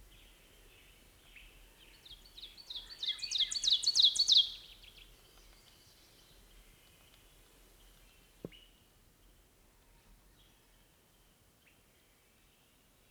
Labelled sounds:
Ovenbird (Seiurus aurocapilla)
- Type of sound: song
- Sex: male
- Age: adult
- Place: Peace River E (near Moberly Lake), Peace River, British Columbia, Canada
- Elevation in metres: 700
- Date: 1986-07-06 08:30